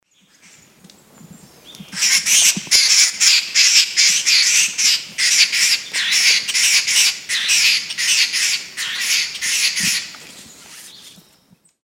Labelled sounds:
Fasciated Wren (Campylorhynchus fasciatus)
- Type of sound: song
- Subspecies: pallescens
- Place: Reserva Natural La Ceiba (Zapotillo - Loja) Cabeza de Toro, Ecuador
- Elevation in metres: 460
- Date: 2014-09-02 06:30